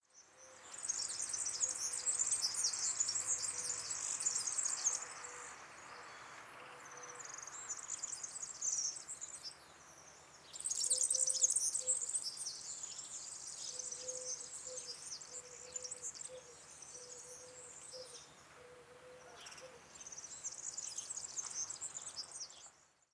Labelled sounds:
European Serin (Serinus serinus)
- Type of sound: song
- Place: Lège-Cap-Ferret, Gironde, Aquitaine, France
- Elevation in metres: 10
- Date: 2015-04-11 08:30